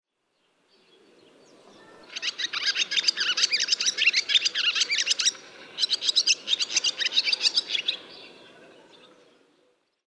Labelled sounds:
Barn Swallow (Hirundo rustica)
- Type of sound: song
- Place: Bokiny, Podlaskie Voivodeship, Poland
- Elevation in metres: 120
- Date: 2015-06-04 19:30
- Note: habitat: village, rural area